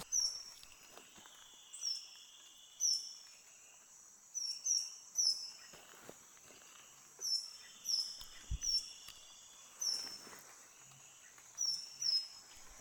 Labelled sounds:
Blue-backed Tanager (Cyanicterus cyanicterus)
- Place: Presidente Figueiredo, Amazonas, Brazil
- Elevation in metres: 160
- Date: 2020-12-25 09:00